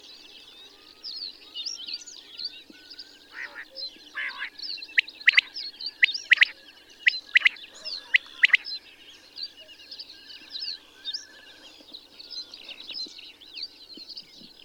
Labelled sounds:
Common Quail (Coturnix coturnix)
- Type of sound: song
- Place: Montmartin-en-Graignes, Manche, Normandie, France
- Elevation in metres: 0
- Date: 2019-05-05 06:30